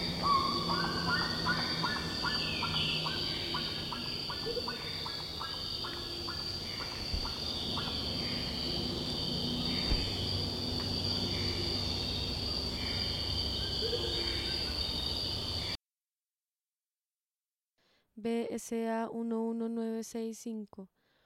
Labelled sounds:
Cauca Guan (Penelope perspicax)
- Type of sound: call